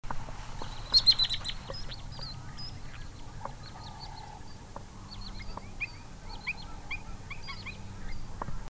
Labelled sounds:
Wood Sandpiper (Tringa glareola)
- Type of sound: flight call
- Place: Monte Christo, Joe's place, Namibia
- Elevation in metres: 1400
- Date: 2013-11-02 07:11
- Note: Another Wood Sand in the background